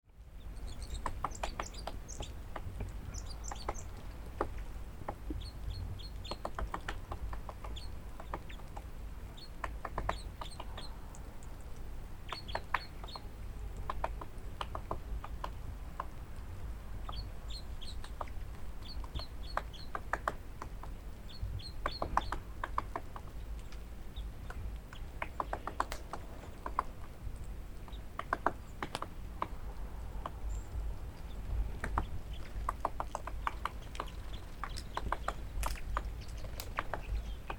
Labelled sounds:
Great Spotted Woodpecker (Dendrocopos major)
- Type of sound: packing
- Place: Gmina Lipowiec Kościelny, mławski, mazowieckie, Poland
- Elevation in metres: 160
- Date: 2014-02-09 09:30
- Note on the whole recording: Bird pecks seeds from cones